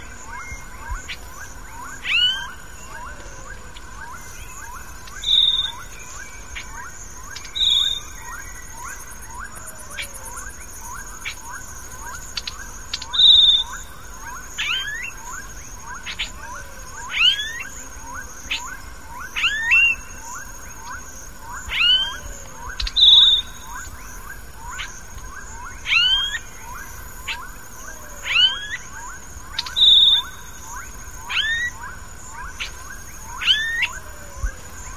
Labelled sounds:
Variable Oriole (Icterus pyrrhopterus)
- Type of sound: song